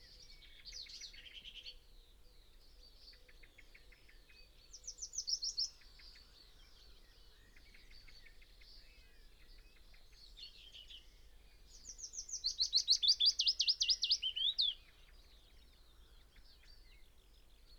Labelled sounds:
Willow Warbler (Phylloscopus trochilus)
- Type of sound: song